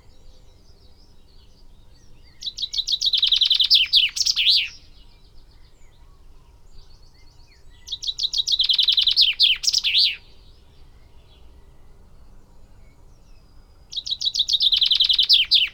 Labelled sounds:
Common Chaffinch (Fringilla coelebs)
- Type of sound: song